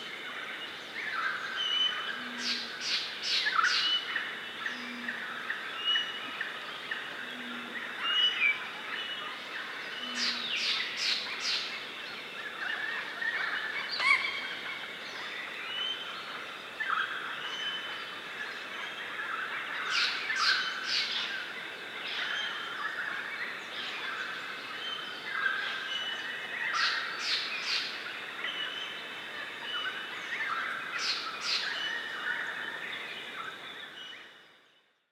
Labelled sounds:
White-naped Honeyeater (Melithreptus lunatus)
- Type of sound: call